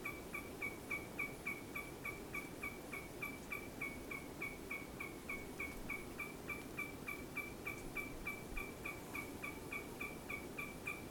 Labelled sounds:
Long-tailed Tapaculo (Scytalopus micropterus)
- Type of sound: call